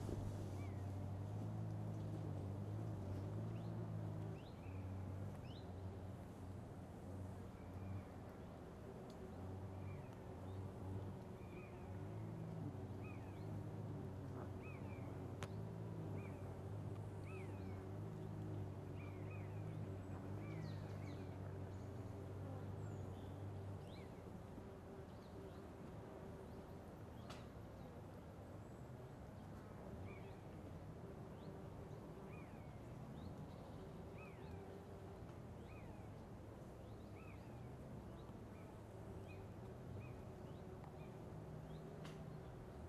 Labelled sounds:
Common Buzzard (Buteo buteo)
- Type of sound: call
- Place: Stil's'ko, Mykolaivs'kyi district, Lviv Oblast, Ukraine
- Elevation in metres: 320
- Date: 2023-09-06 10:00